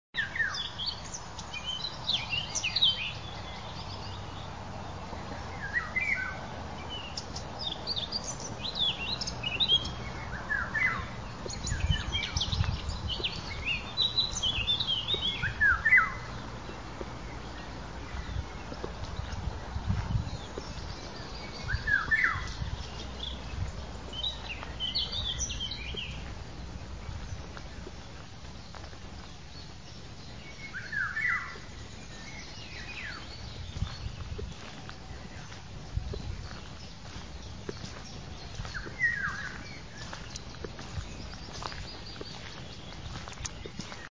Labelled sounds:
Eurasian Golden Oriole (Oriolus oriolus)
- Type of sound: song
- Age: adult
- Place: Kholm, Kholmsky District, Novgorodskaya oblast', Russian Federation
- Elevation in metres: 60
- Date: 2022-05-25 09:17